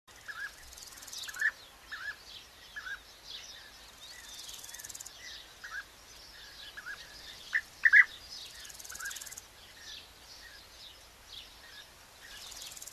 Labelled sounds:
European Bee-eater (Merops apiaster)
- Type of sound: call, flight call
- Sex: female, male
- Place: bollullos par del condado, huelva, andalucía, Spain
- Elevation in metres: 100
- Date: 2017-05-14
- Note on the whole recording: Parte 1 de 2. Pequeña colonia de abejarucos grabada en un talud arenoso. Ya a esa hora hacía calor y se escucha el canto de algunos saltamontes